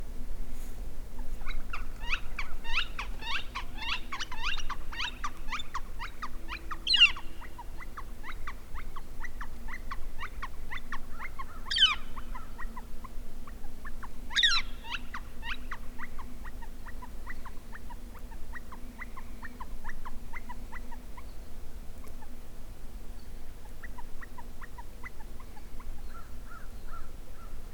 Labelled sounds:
Northern Flicker (Colaptes auratus)
- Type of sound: call
- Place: Walker Ranch, Boulder County, Colorado, United States
- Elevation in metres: 2200
- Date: 2013-03-30 08:15
- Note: Three individuals landing in ponderosa pine. Wicka-wicka and kliu calls. Range ~25m. Habitat is ponderosa pine woodland/forest in Front Range pediment